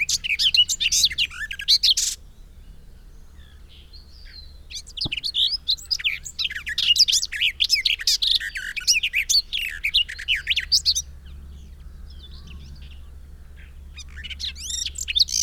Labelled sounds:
Garden Warbler (Sylvia borin)
- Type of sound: song